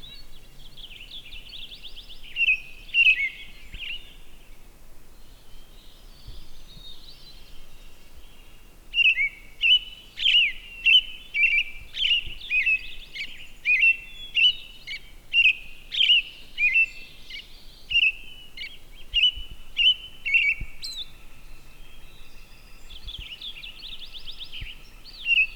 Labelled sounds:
American Robin (Turdus migratorius)
- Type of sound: song